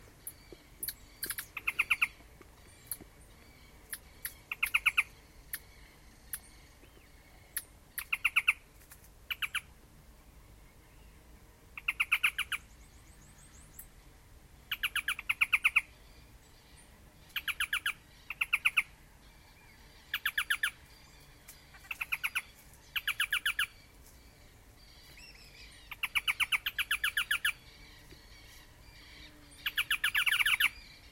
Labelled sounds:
Ochre-flanked Tapaculo (Eugralla paradoxa)
- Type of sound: call, song
- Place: KM59.2, 12km east of Entre Lagos, Region X, Chile
- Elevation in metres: 208
- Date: 2011-11-16 11:15
- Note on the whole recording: After playback. Distance to mic. 3m, pair seen throughout. One bird (male?) sings throughout, other starts with calls then switches to song at 9sec